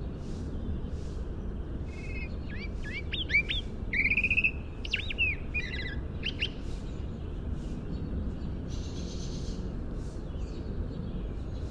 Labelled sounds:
Curve-billed Thrasher (Toxostoma curvirostre)